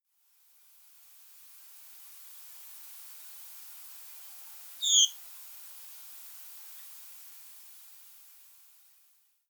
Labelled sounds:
Redwing (Turdus iliacus)
- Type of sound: aberrant, flight call
- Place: Arnhem, Arnhem, Gelderland, Netherlands
- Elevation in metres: 10
- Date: 2019-10-30 03:48
- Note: Redwing with a rare second lower frequency-band.. (2nd lower harmonic)